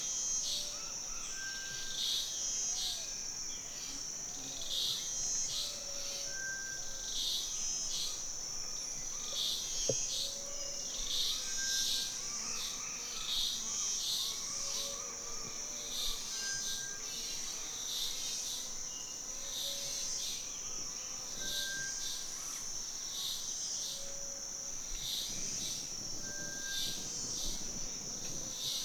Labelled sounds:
Cinereous Tinamou (Crypturellus cinereus)
- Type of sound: song
- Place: Laguna Hato Chico - San Martín, Meta, Colombia
- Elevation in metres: 220
- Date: 2023-04-23 06:00